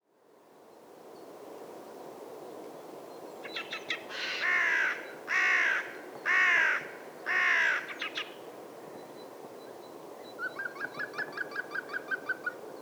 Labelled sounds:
European Green Woodpecker (Picus viridis)
- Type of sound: song
- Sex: male
- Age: adult
- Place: Huddinge, Stockholm Municipality, Stockholms län, Sweden
- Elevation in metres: 20
- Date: 2024-02-24 07:30